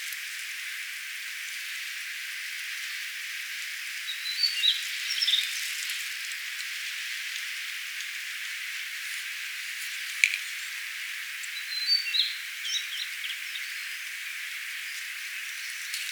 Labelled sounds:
Daurian Redstart (Phoenicurus auroreus)
- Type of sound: song